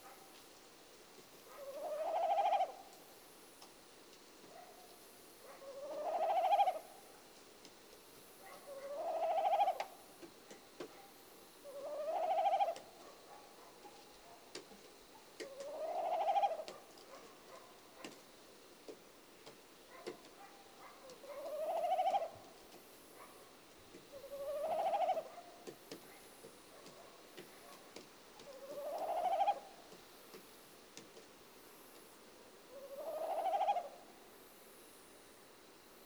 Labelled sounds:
Tawny Owl (Strix aluco)